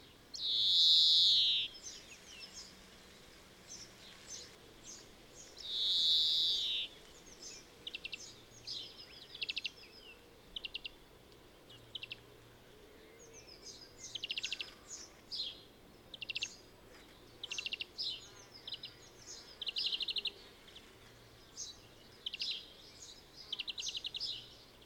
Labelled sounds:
European Greenfinch (Chloris chloris)
- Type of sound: song
- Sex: male
- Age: adult
- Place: Bernissart, Hainaut, Wallonie, Belgium
- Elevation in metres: 30
- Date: 2020-04-23 11:00
- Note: Bird perched at 5 mt. HP Filter 750Hz, -6dB. Telinga Pro 5 + H5